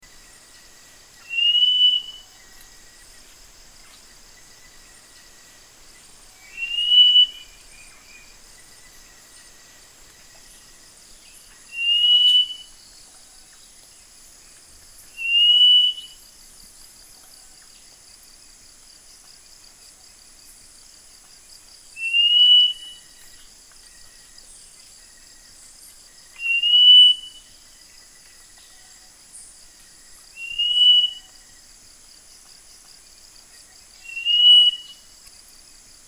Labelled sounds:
Tawny-crowned Greenlet (Tunchiornis ochraceiceps)
- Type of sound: song
- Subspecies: ferrugineifrons
- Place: Mitu, Vaupes, Colombia
- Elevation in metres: 190
- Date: 2011-06-11 14:30